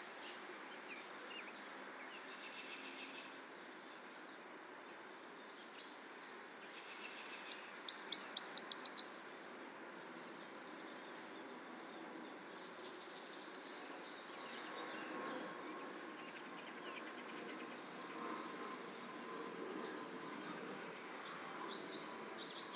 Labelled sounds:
Tennessee Warbler (Leiothlypis peregrina)
- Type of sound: song